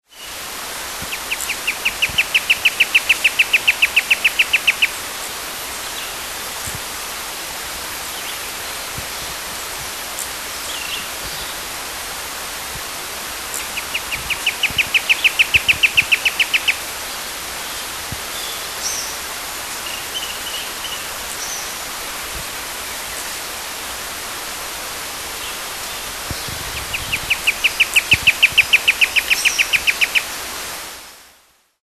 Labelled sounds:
Black-hooded Antwren (Formicivora erythronotos)
- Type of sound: song
- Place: Perequê - Angra dos Reis - RJ, Brazil
- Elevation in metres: 50
- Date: 2007-10-07 07:30